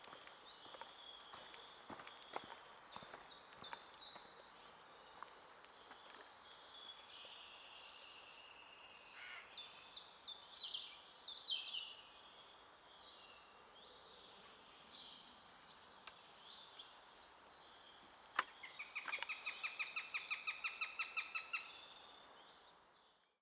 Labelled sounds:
Eurasian Jay (Garrulus glandarius)